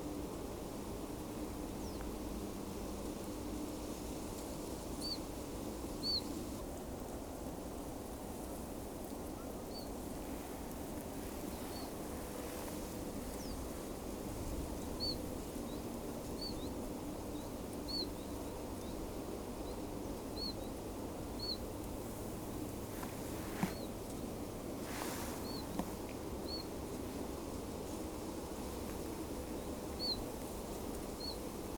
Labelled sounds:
Common Chiffchaff (Phylloscopus collybita)
- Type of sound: call